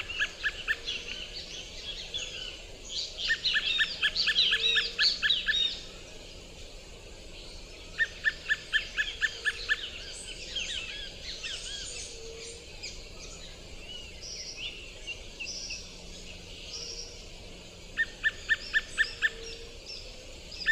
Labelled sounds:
Northern White-fringed Antwren (Formicivora intermedia)
- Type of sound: song